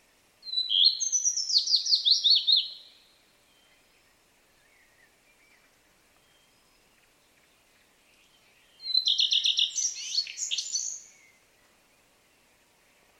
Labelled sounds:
Common Redstart (Phoenicurus phoenicurus)
- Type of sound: song